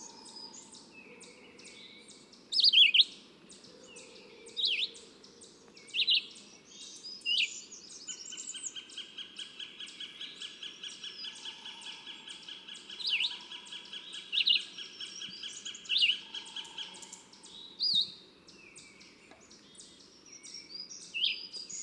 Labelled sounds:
Bay-breasted Warbler (Setophaga castanea)
- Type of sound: song